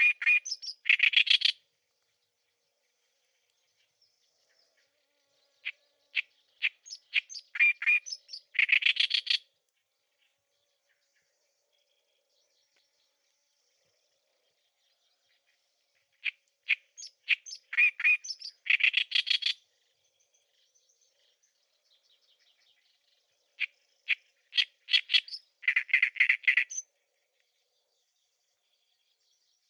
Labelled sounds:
Oriental Reed Warbler (Acrocephalus orientalis)
- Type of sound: song